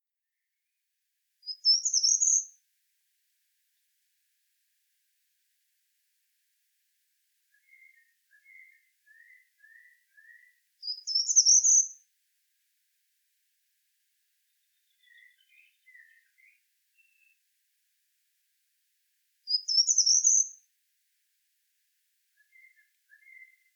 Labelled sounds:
Short-toed Treecreeper (Certhia brachydactyla)
- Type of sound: song
- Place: Muttersholtz, Bas-Rhin, Grand Est, France
- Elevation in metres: 170
- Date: 2017-04-21 17:21